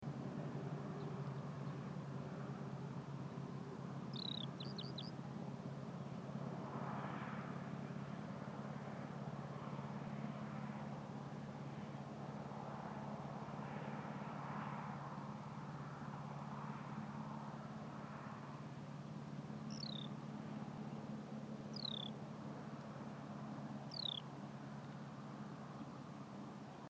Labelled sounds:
Eurasian Skylark (Alauda arvensis)
- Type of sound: flight call
- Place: Kosh-Agach, Kosh-Agachsky District, Altay Republits, Russian Federation
- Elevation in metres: 1800
- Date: 2016-08-16 08:00